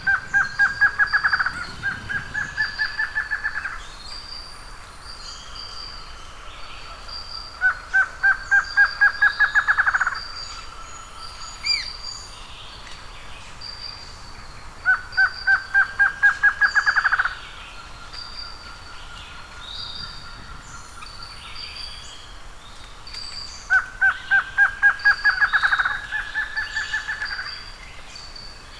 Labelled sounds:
Sooretama Slaty Antshrike (Thamnophilus ambiguus)
- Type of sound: song